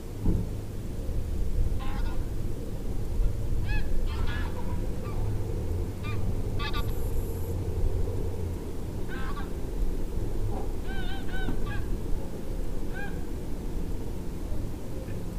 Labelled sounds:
Greylag Goose (Anser anser)
- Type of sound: flight call
- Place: Roosendaal, Roosendaal, Noord-Brabant, Netherlands
- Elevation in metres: 10
- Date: 2020-09-13 16:02